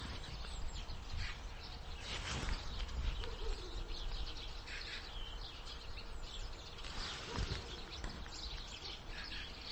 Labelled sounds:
Eurasian Magpie (Pica pica)
- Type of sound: call
- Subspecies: pica
- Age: adult
- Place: Gmina Kęty (near Kęty), Powiat oświęcimski, Małopolskie, Poland
- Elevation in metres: 280
- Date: 2022-02-04 14:05